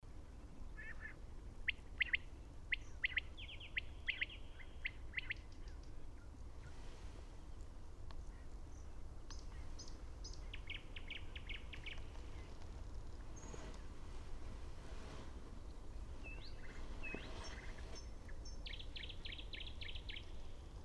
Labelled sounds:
Common Quail (Coturnix coturnix)
- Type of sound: song
- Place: Kapellån, Linköping Municipality, Östergötlands län, Sweden
- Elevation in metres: 70
- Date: 2023-06-05 23:00
- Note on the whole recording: SNR: 53 dB (ISO/ITU)